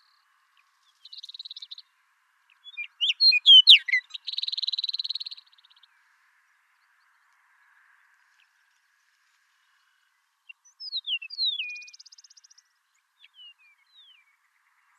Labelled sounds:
Western Meadowlark (Sturnella neglecta)